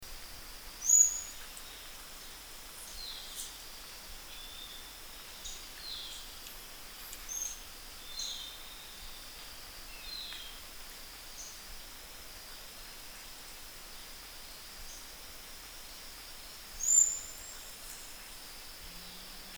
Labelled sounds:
Scarlet-breasted Fruiteater (Pipreola frontalis)
- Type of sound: call?
- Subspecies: squamipectus
- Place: Wildsumaco, 5km NW Guagua Sumaco, Napo, Ecuador
- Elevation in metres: 1100
- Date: 2010-12-02 17:00